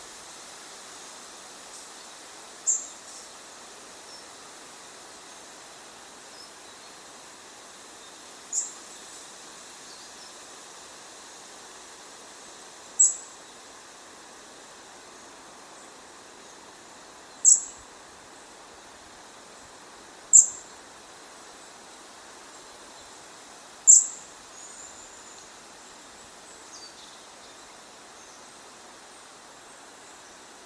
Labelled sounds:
Spotted Flycatcher (Muscicapa striata)
- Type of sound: call
- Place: Pinhal da Gelfa (near Vila Praia de Âncora), Caminha, Viana do Castelo, Portugal
- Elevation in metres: 10
- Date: 0220-09-27 13:51